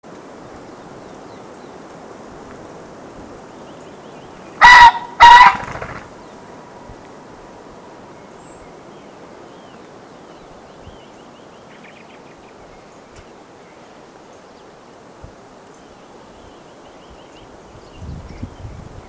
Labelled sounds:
Common Pheasant (Phasianus colchicus)
- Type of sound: song
- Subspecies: pallasi
- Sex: male
- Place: Yasnoye, gorod Artem, Primorskiy kray, Russian Federation
- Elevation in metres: 20
- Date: 2015-04-26 08:00